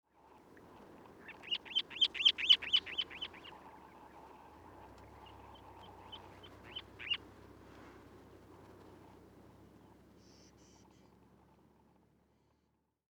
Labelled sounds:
Semipalmated Plover (Charadrius semipalmatus)
- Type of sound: call
- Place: Barrow, North Slope Borough, Alaska, United States
- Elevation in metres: 0
- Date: 2017-06-11 17:22